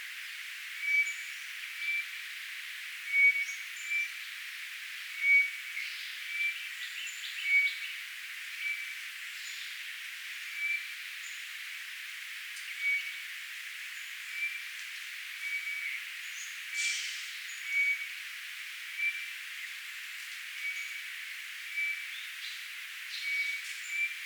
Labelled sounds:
Dark Batis (Batis crypta)
- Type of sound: call